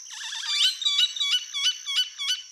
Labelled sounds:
Great-tailed Grackle (Quiscalus mexicanus)
- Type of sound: song
- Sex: male
- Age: adult
- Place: Ventanilla, Mazunte, Santa María Tonameca, Oaxaca, Mexico
- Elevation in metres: 60
- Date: 2021-01-12 08:00